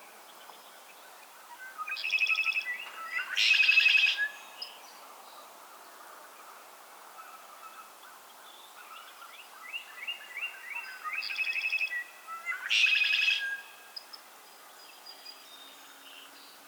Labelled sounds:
Red-winged Blackbird (Agelaius phoeniceus)
- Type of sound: song